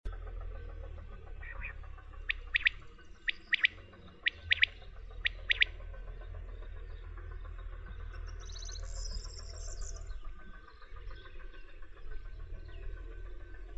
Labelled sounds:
Common Quail (Coturnix coturnix)
- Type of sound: Song
- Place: Campotenese di Morano Calabro (CS), Italy
- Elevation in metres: 960
- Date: 2012-07-05 09:45